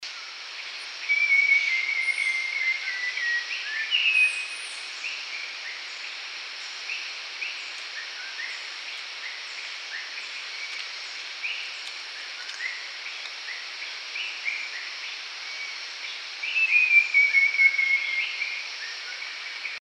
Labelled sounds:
Yellowish Bulbul (Hypsipetes everetti)
- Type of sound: song
- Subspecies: everetti
- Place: Near waterfall trail, Samar National Park, Eastern Visayas, Philippines
- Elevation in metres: 190
- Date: 2020-02-26 08:25